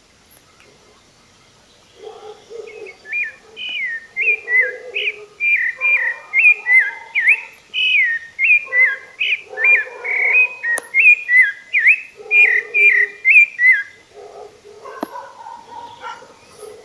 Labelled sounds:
Rufous-bellied Thrush (Turdus rufiventris)
- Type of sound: song